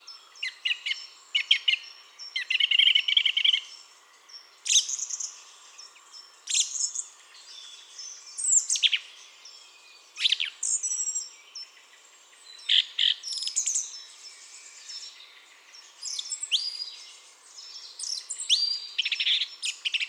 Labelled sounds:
Song Thrush (Turdus philomelos)
- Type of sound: song
- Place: Béruges, Vienne, Nouvelle-Aquitaine, France
- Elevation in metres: 140
- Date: 2020-02-12 16:30
- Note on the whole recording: Parabole DIY (2 x micros EM 172) + Zoom H2n